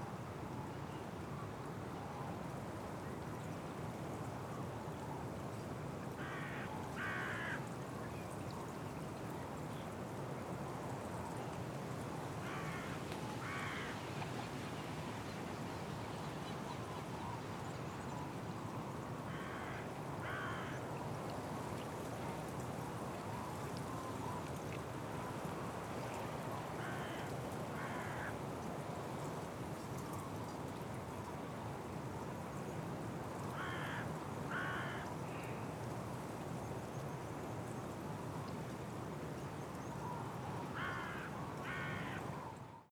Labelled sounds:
Hooded Crow (Corvus cornix)
- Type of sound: call